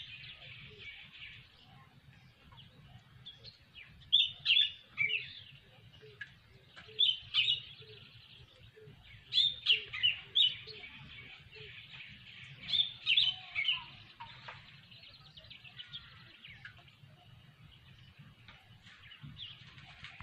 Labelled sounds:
Fork-tailed Drongo (Dicrurus adsimilis)
- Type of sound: song